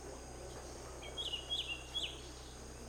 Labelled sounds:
Baltimore Oriole (Icterus galbula)
- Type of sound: song
- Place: Refugio Bartola, El Castillo, Departamento de Río San Juan, Nicaragua
- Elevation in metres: 70
- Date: 2017-03-11 06:15
- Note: Recording unmodified. This song was originally uploaded as Yellow-tailed Oriole but I see now that the song does not fit that species. There was a lot of bird activity that morning. With several Oriole species in the vicinity. Any thoughts on what Oriole (or other type of bird) gave this song? Yellow-tailed, Baltimore and Orchard Orioles were in the area. Black-cowled Oriole is also known from the location. There are probably other candidates as well. UPDATE: Compare XC244358. I believe this is probably the song of Baltimore oriole